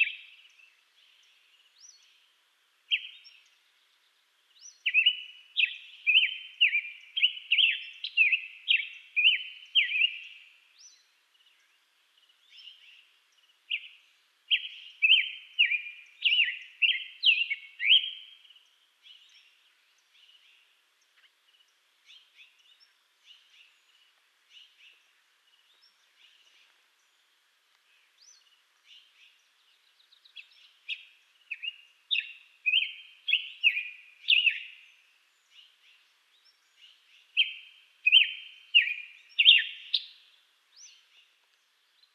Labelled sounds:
Hepatic Tanager (Piranga hepatica)